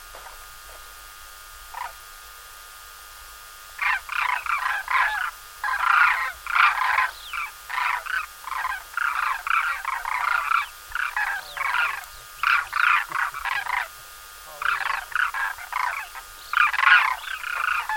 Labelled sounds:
Demoiselle Crane (Grus virgo)
- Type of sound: call
- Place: Tal Chapar, Rajasthan, India
- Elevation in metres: 300
- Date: 2016-01-12 09:30